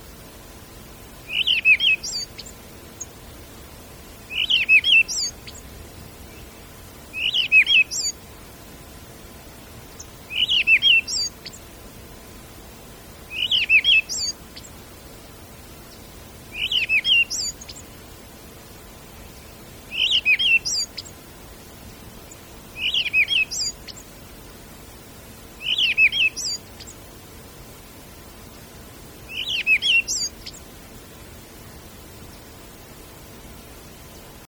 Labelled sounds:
Chiguanco Thrush (Turdus chiguanco)
- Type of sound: song